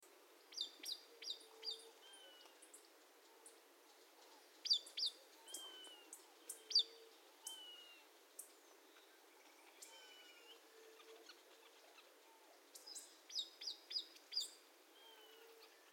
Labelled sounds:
Banded Quail (Philortyx fasciatus)
- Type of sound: call
- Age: adult
- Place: Rancho Tierra Colorada, Mexico
- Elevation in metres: 800
- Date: 2021-09-21 09:00